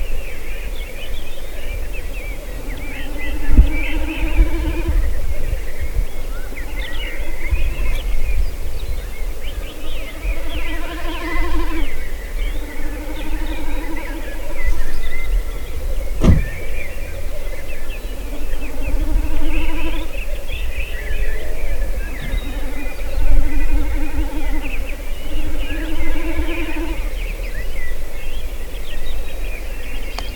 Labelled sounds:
Common Snipe (Gallinago gallinago)
- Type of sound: song